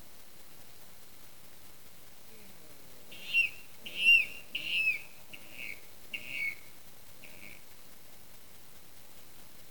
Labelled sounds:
Water Rail (Rallus aquaticus)
- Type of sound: call
- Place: Coddstown, Wexford, County Wexford, Ireland
- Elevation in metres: 0
- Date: 2024-02-07 06:00